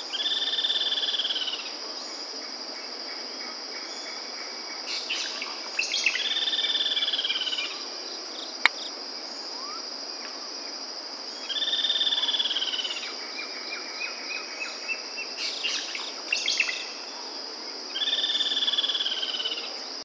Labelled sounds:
Cinnamon-banded Kingfisher (Todiramphus australasia)
- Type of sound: song